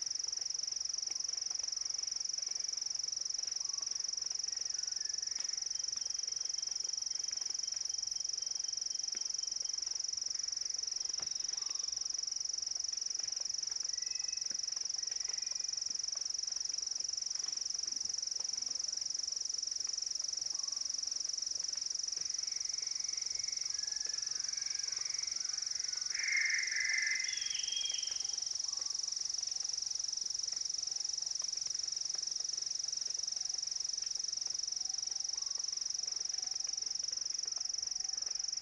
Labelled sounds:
Standardwing (Semioptera wallacii)
- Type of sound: song